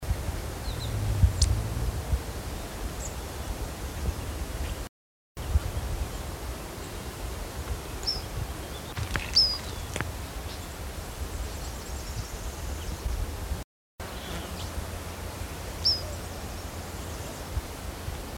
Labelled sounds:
Blue-headed Sapphire (Chrysuronia grayi)
- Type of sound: call, calls
- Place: Imbabura: 13 km N Salinas, Ecuador
- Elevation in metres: 1540
- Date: 2012-02-26